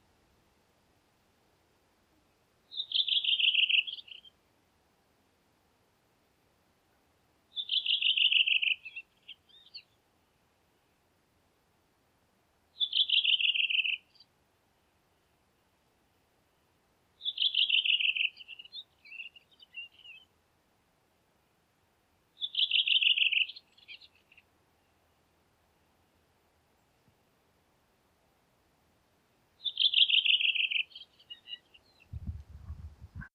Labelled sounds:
Redwing (Turdus iliacus)
- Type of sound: song